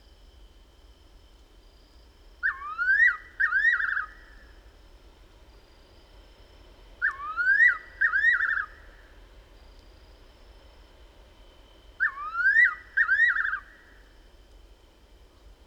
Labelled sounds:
Fiery-necked Nightjar (Caprimulgus pectoralis)
- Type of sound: song